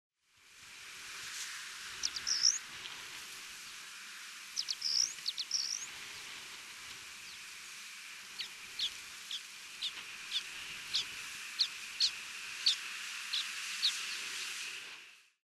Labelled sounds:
Common Waxbill (Estrilda astrild)
- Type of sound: call, song
- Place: Sululta plain, Ethiopia
- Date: 2015-11-30 10:00